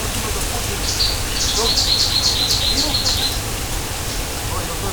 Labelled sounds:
Cetti's Warbler (Cettia cetti)
- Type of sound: drumming, song
- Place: Santa Maria, Tavira, Faro, Portugal
- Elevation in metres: 10
- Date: 2018-12-07 11:45